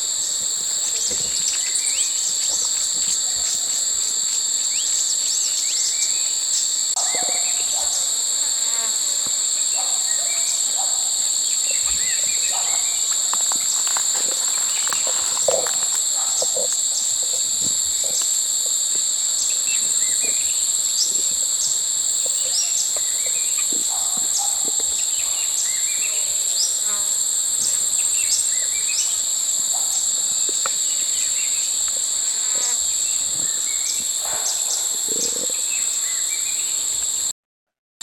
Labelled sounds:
Purple-throated Sunbird (Leptocoma sperata)
- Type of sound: call